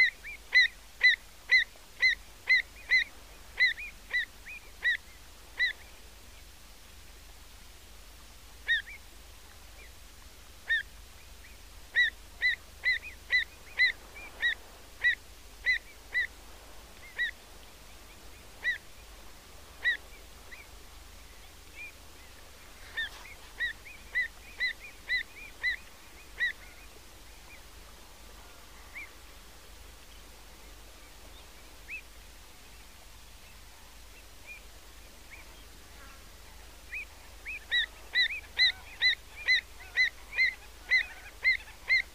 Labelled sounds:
Pied Avocet (Recurvirostra avosetta)
- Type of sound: call